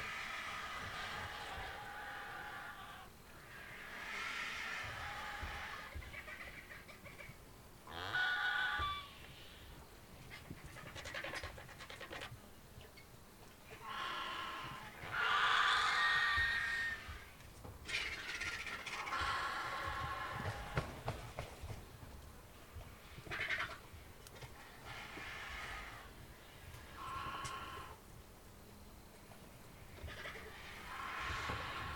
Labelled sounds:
Griffon Vulture (Gyps fulvus)
- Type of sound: call